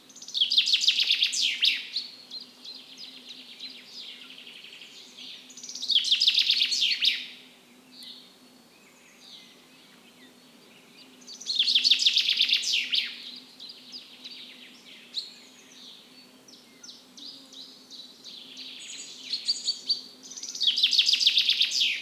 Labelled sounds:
Common Chaffinch (Fringilla coelebs)
- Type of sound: song